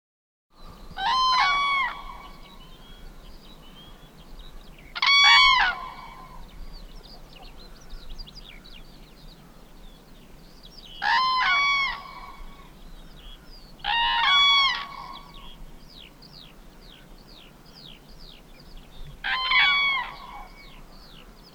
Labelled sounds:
Common Crane (Grus grus)
- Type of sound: call
- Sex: female, male
- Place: Przychód, Gmina Szreńsk, Mława County, Masovian Voivodeship, Poland
- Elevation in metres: 110
- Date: 2019-04-27 13:00